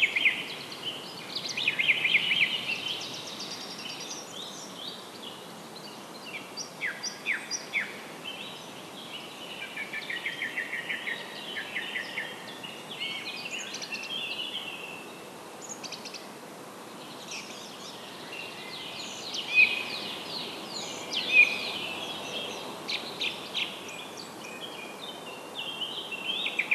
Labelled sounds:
Song Thrush (Turdus philomelos)
- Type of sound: song